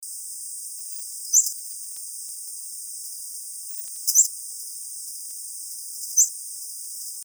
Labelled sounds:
Orange-breasted Fig Parrot (Cyclopsitta gulielmitertii)
- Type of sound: call
- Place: Waam, Wasur NP, Indonesia
- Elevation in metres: 11
- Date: 2019-08-28 08:24